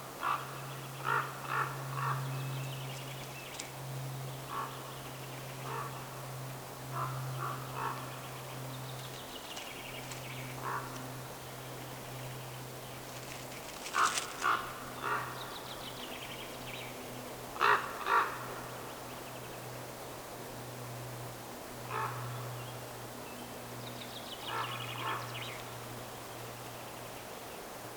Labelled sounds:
Northern Raven (Corvus corax)